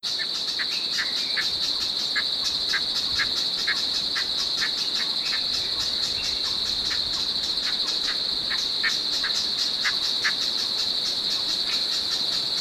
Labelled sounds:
Tanzanian Illadopsis (Illadopsis distans)
- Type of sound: call, song
- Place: Amani_East_Usambara_Tanzania, Tanzania
- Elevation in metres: 1005
- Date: 2022-05-23 00:00
- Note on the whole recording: Same as XC731580